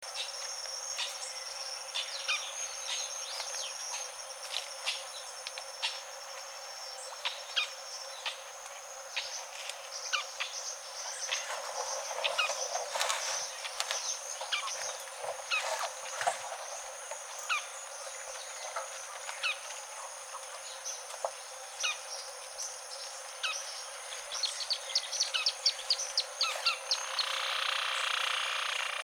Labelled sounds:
Red-and-white Spinetail (Certhiaxis mustelinus)
- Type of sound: call, song
- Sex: female, male
- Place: Ilha Marchantaria, south of Manaus, Brazil
- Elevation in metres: 10
- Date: 2012-03-31 09:00